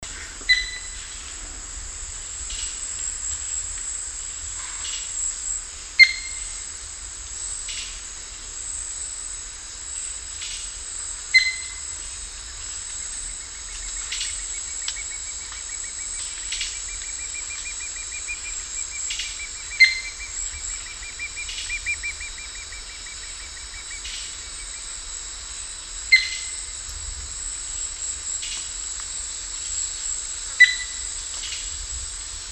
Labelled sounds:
Boat-billed Tody-Tyrant (Hemitriccus josephinae)
- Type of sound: call
- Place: Fredberg proper approach trail, Sipaliwini, Suriname
- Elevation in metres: 130
- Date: 2019-07-29 11:54